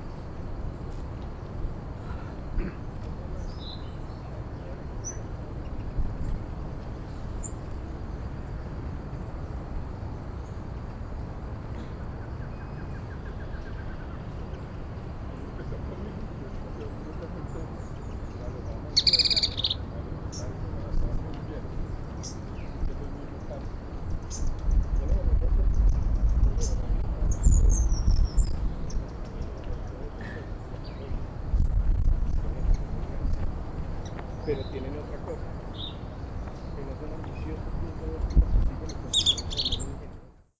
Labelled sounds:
Mouse-colored Tyrannulet (Phaeomyias murina)
- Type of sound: call